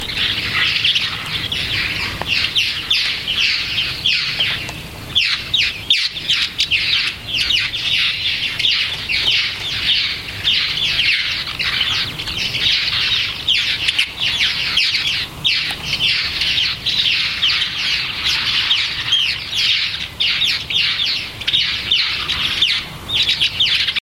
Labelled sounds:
South African Cliff Swallow (Petrochelidon spilodera)
- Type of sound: flight call
- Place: Cradock, Stormberg District, Eastern Cape, South Africa
- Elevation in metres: 1200
- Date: 2014-10-26 09:00
- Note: Sound clip recorded at a colony of these birds nesting under a bridge